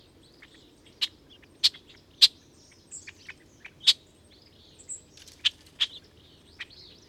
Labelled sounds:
Red-winged Blackbird (Agelaius phoeniceus)
- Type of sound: call
- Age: adult
- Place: Okanagan-Similkameen, British Columbia, Canada
- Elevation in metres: 280
- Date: 2000-07-31 06:30